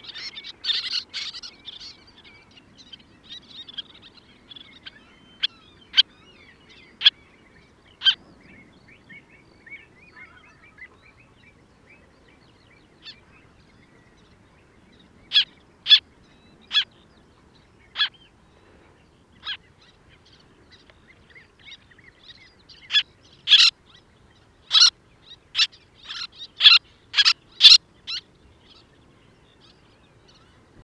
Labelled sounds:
Little Tern (Sternula albifrons)
- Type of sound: call